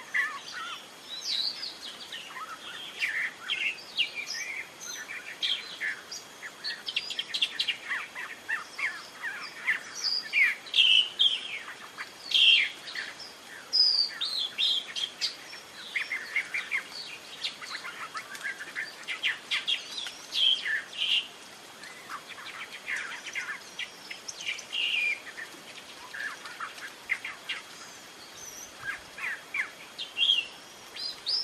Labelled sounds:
Long-tailed Mockingbird (Mimus longicaudatus)